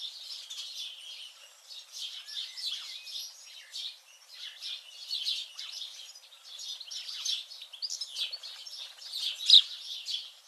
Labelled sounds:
House Sparrow (Passer domesticus)